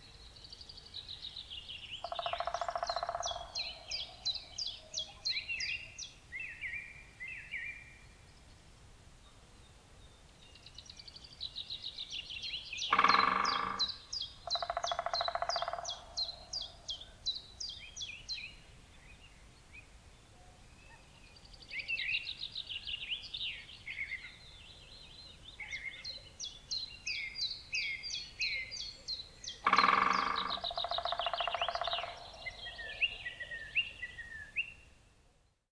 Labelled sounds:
Eurasian Three-toed Woodpecker (Picoides tridactylus)
- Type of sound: drumming